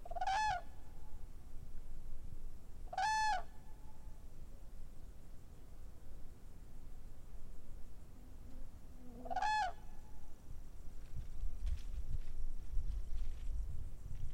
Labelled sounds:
Common Crane (Grus grus)
- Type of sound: call